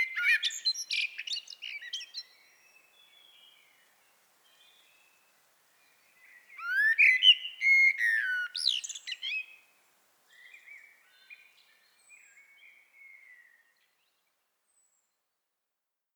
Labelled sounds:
Common Blackbird (Turdus merula)
- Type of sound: song